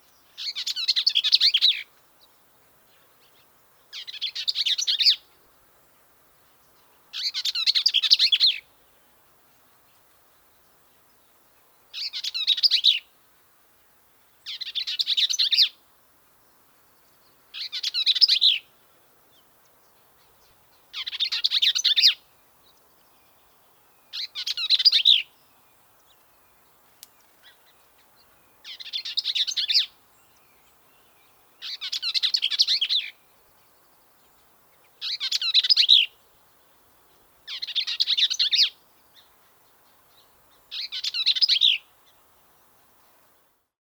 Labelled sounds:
Bell's Vireo (Vireo bellii)
- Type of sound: song